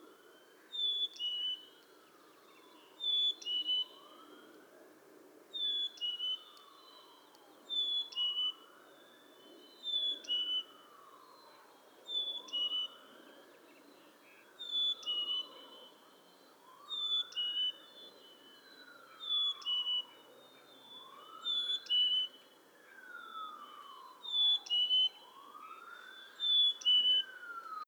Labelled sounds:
Black-capped Chickadee (Poecile atricapillus)
- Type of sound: song